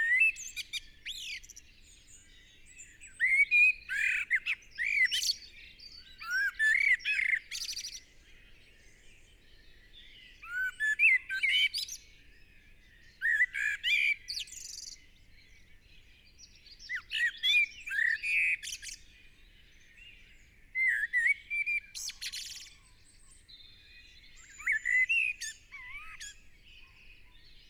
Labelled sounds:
Common Blackbird (Turdus merula)
- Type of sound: song